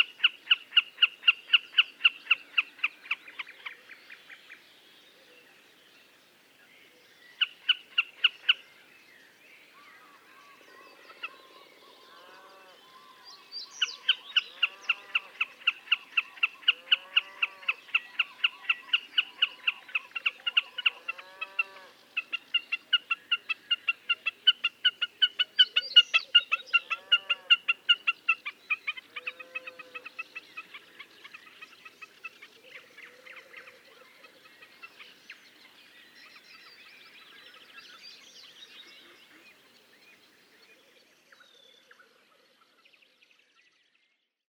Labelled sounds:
Common Snipe (Gallinago gallinago)
- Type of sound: song